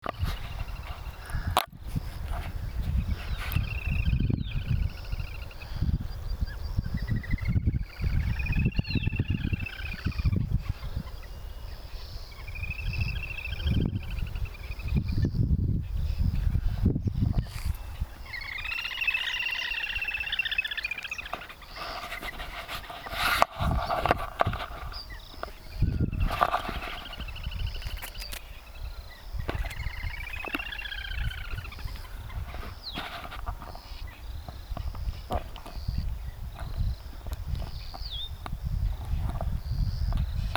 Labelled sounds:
Little Grebe (Tachybaptus ruficollis)
- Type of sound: call
- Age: adult
- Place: Seven Dams Conservancy, Bloemfontein, Free State, South Africa
- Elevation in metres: 1400
- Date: 2020-01-02 06:30